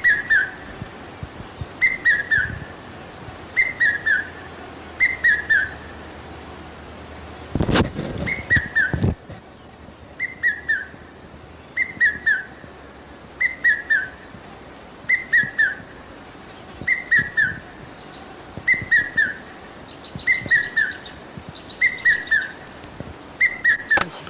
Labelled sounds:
Red-chested Cuckoo (Cuculus solitarius)
- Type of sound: call